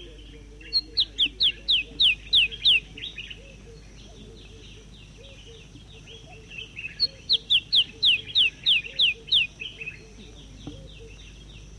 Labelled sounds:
Splendid Sunbird (Cinnyris coccinigastrus)
- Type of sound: song